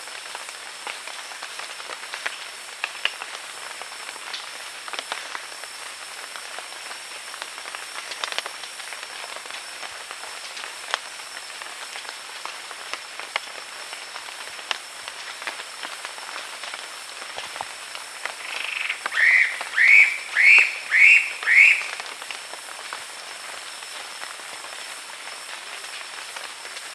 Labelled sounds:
Cryptic Treehunter (Cichlocolaptes mazarbarnetti)